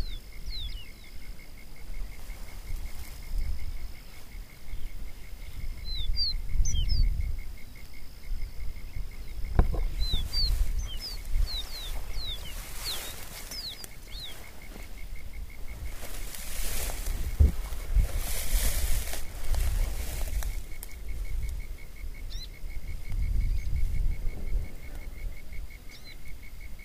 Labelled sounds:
Pearly-bellied Seedeater (Sporophila pileata)
- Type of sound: song